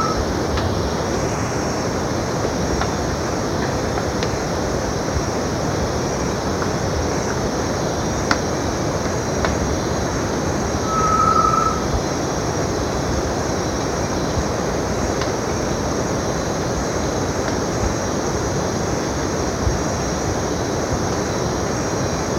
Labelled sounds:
Grey Tinamou (Tinamus tao)
- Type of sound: female song